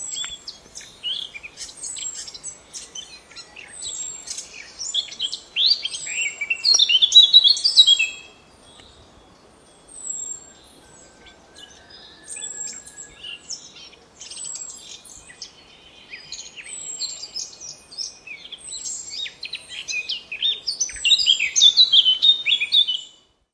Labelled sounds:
Eurasian Blackcap (Sylvia atricapilla)
- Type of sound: song